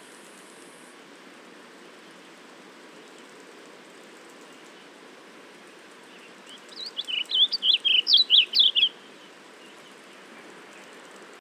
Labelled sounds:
Warbling Vireo (Vireo gilvus)
- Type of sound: song